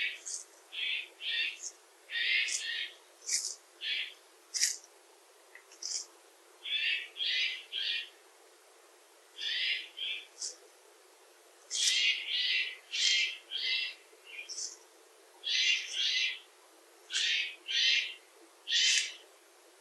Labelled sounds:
Eurasian Jay (Garrulus glandarius)
- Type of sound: alarm call